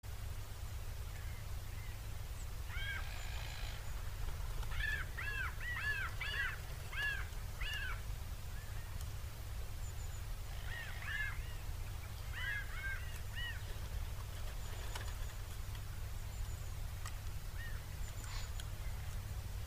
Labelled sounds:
Iberian Magpie (Cyanopica cooki)
- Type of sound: call
- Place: río jándula, sierra de andújar, jaén, andalucía, Spain
- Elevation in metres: 240
- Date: 2017-11-23
- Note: Grabado en un bosque mixto de encinas y pinos que rodea un río caudaloso